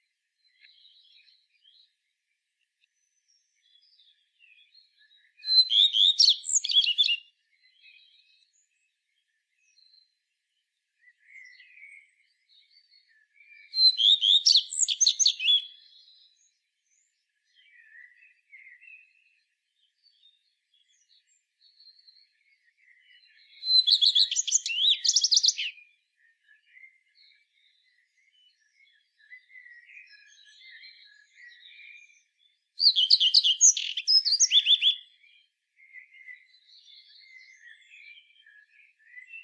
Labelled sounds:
Common Redstart (Phoenicurus phoenicurus)
- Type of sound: song